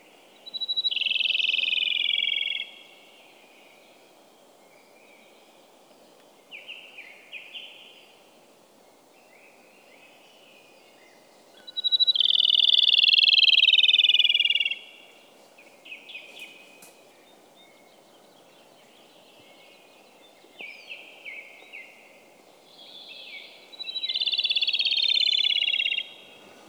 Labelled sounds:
Rufous-tailed Robin (Larvivora sibilans)
- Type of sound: song
- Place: Mirnoye, Turukhansky District, Krasnoyarsk Krai, Russian Federation
- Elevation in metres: 20
- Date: 2017-06-01 05:00